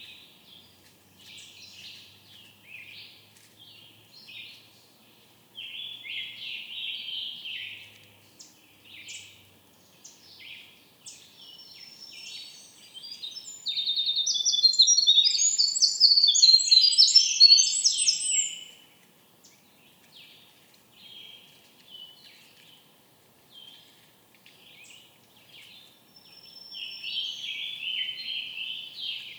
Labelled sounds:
Winter Wren (Troglodytes hiemalis)
- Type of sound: song